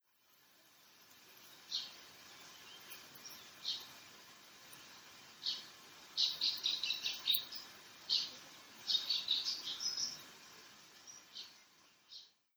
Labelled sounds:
Red Crossbill (Loxia curvirostra)
- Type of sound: call
- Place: Foce di Montemonaco, AP, Italy
- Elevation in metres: 1100
- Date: 2018-07-08 16:00
- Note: Mixed wood, awful recording with my phone but better than nothing, since I've never seen Crossbills at this place in summer